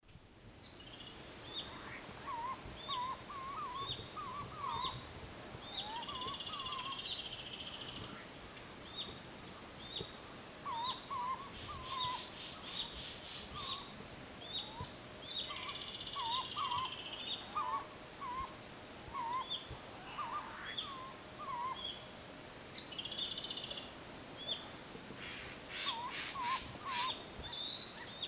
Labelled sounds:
Purple-throated Fruitcrow (Querula purpurata)
- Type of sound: call
- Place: Pipeline Road, Panama
- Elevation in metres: 70
- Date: 2012-02-22